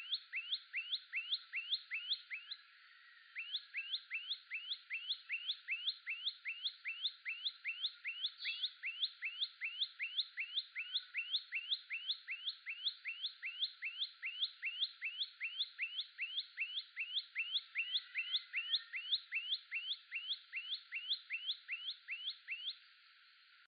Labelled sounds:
Common Tailorbird (Orthotomus sutorius)